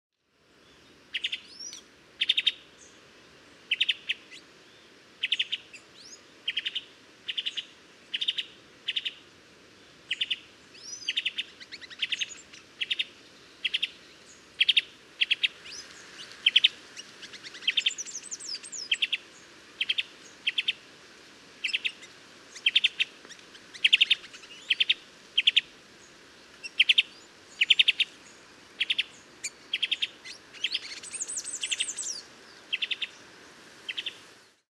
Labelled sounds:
Tooth-billed Tanager (Piranga lutea)
- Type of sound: call
- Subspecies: testacea
- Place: Cerro Azul area, Panama
- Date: 2015-02-23 12:00